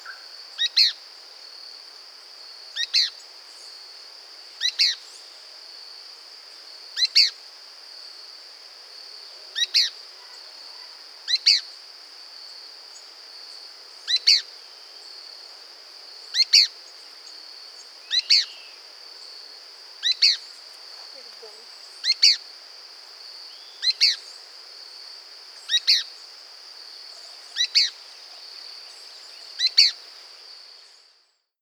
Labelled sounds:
Pale-breasted Spinetail (Synallaxis albescens)
- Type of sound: song
- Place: Santa Marta, Magdalena, Colombia
- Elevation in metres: 1500
- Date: 2018-12-02 09:30